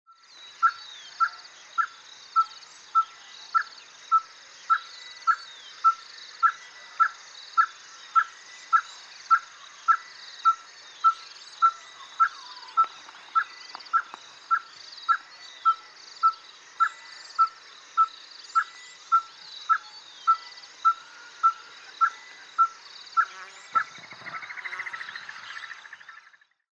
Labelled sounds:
Yellow-fronted Tinkerbird (Pogoniulus chrysoconus)